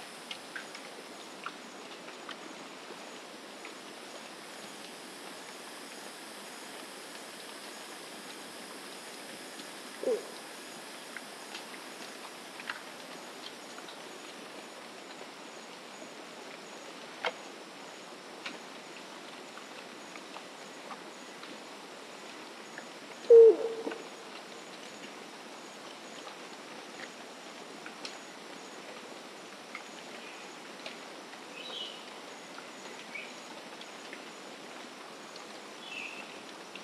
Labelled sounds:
Papuan Eagle (Harpyopsis novaeguineae)